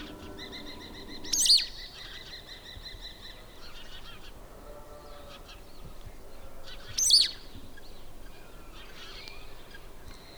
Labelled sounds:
Rock Sparrow (Petronia petronia)
- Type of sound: call